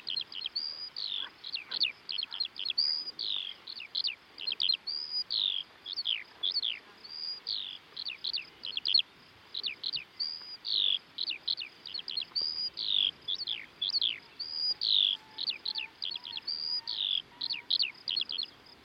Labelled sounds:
Eurasian Skylark (Alauda arvensis)
- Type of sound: song